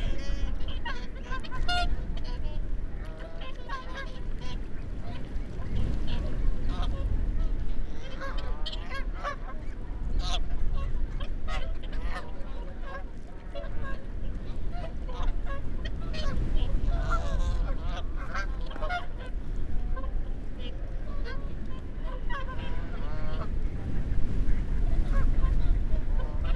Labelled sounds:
Whooper Swan (Cygnus cygnus)